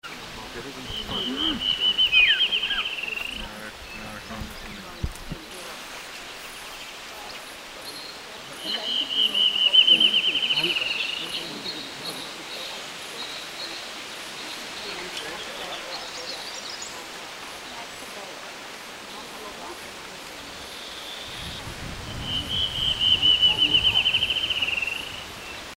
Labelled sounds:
Stripe-throated Jery (Neomixis striatigula)
- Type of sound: song
- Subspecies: sclateri
- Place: Andasibe, Perinet, Toamasina, Madagascar
- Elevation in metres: 950
- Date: 2013-11-06 10:00